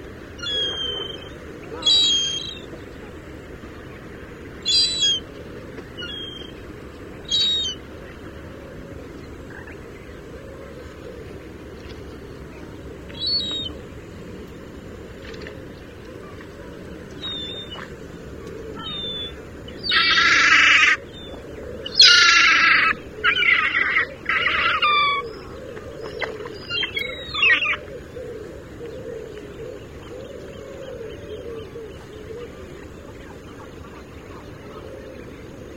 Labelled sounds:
Yellow-legged Gull (Larus michahellis)
- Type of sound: call